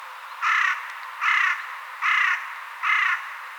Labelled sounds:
Carrion Crow (Corvus corone)
- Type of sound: call
- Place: Baikal Ringing Station, Tankhoy, Irkutsk, Russian Federation
- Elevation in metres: 440
- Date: 2018-05-22 07:23